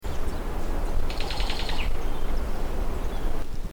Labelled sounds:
Dusky-green Oropendola (Psarocolius atrovirens)
- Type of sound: song
- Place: Aguas Calientes, Peru
- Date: 2005-10-18 11:00